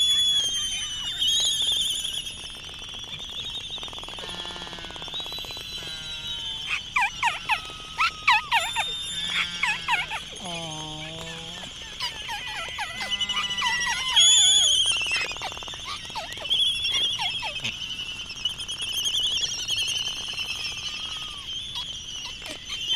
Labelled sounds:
Laysan Albatross (Phoebastria immutabilis)